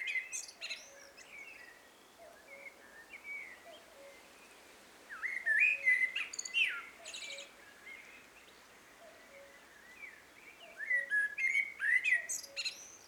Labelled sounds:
Common Blackbird (Turdus merula)
- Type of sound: song